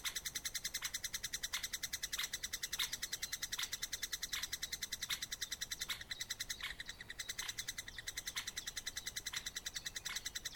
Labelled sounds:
Eurasian Three-toed Woodpecker (Picoides tridactylus)